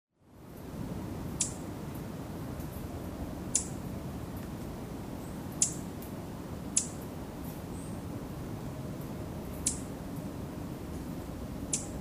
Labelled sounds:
Asian Stubtail (Urosphena squameiceps)
- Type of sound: call
- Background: Besra (Accipiter virgatus)
- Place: Xiangtian Pond, Yangmingshan National Park, Taiwan
- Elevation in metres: 800
- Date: 2009-11-06 08:45
- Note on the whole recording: given by an individual moving in the undergrowth of the thick forest